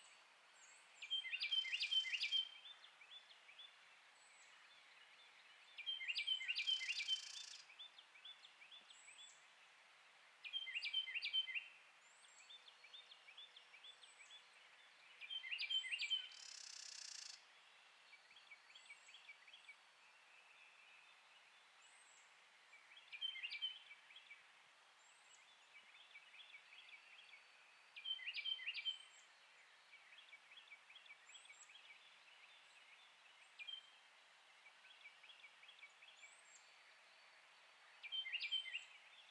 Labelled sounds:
Carolina Wren (Thryothorus ludovicianus)